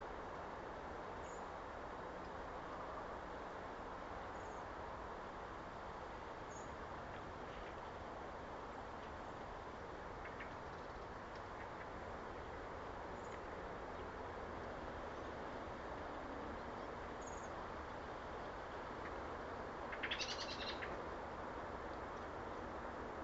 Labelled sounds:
Common Blackbird (Turdus merula)
- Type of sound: call
- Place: Cheboksary, gorod Cheboksary, Chuvashia, Russian Federation
- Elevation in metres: 190
- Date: 2013-08-16 07:00